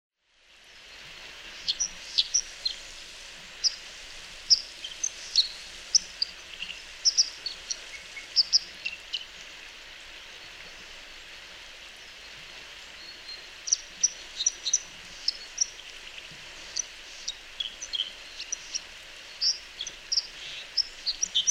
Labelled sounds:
White-throated Dipper (Cinclus cinclus)
- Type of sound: song
- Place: Dourbes, Namur, Région Wallonne, Belgium
- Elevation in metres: 150
- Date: 2022-01-24 10:00